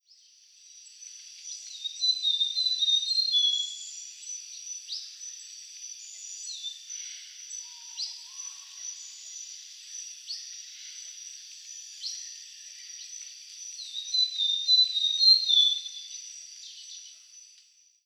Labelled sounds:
Brown Fulvetta (Alcippe brunneicauda)
- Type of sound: song
- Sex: male
- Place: nr. Lesan Protection Forest, Kabupaten Berau, Kalimantan Timur, Indonesia
- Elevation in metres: 90
- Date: 2019-07-03 08:00